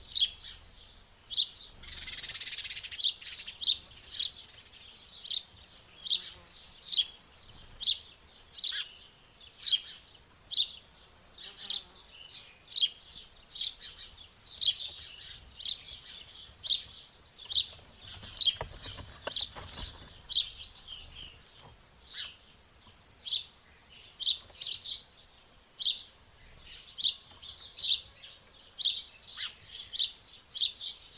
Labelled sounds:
House Sparrow (Passer domesticus)